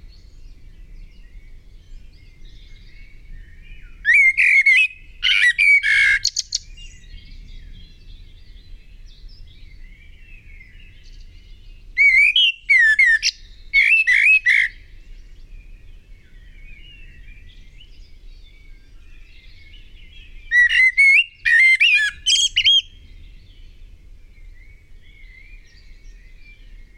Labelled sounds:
Common Blackbird (Turdus merula)
- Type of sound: song